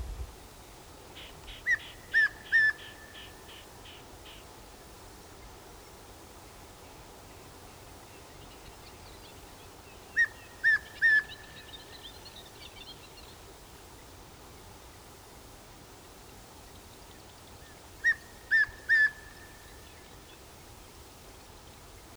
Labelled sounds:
Tawny Antpitta (Grallaria quitensis)
- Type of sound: song